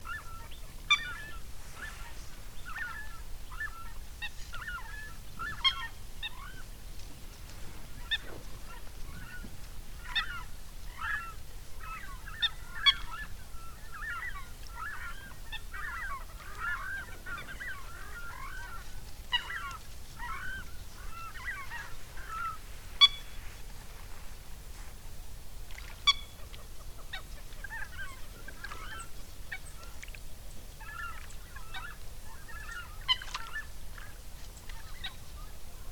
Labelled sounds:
Common Gallinule (Gallinula galeata)
- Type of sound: call
- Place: Taim area, Rio Grande do Sul, Brazil
- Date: 2005-08-07 09:00
- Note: ID certainty 80%. (Archiv. tape 381 side B track 22 seq. A)